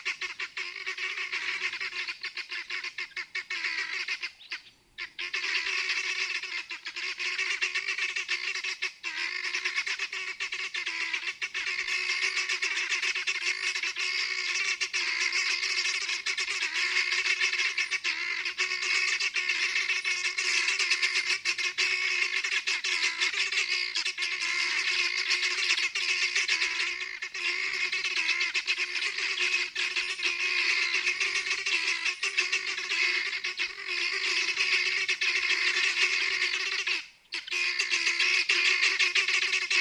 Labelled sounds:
Helmeted Guineafowl (Numida meleagris)
- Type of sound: alarm call